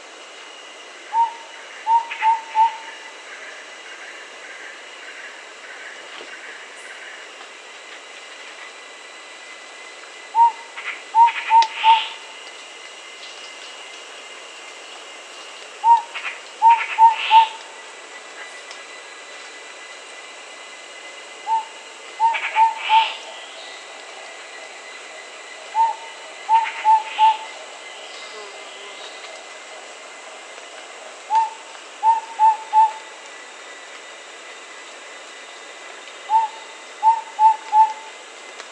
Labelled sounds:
Fluffy-backed Tit-Babbler (Macronus ptilosus)